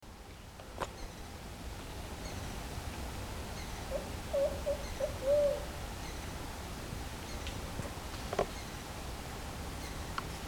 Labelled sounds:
Plumbeous Pigeon (Patagioenas plumbea)
- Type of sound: song
- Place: morro do barão, Brazil
- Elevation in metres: 900
- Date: 2010-06-27